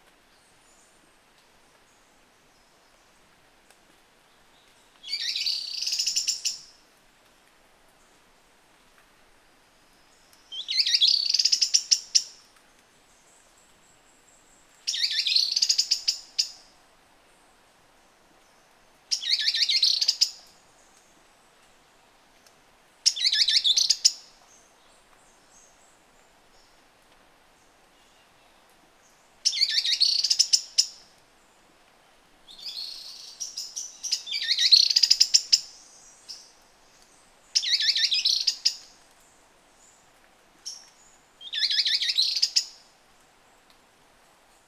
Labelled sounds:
Grey-throated Leaftosser (Sclerurus albigularis)
- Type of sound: call